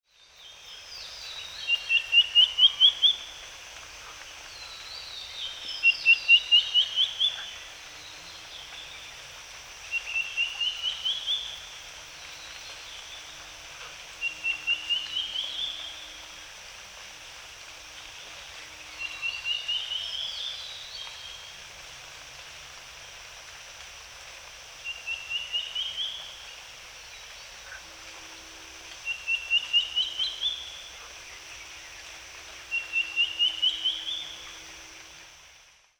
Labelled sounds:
Square-tailed Drongo-Cuckoo (Surniculus lugubris)
- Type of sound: song
- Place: Digboi, India
- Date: 2010-03-31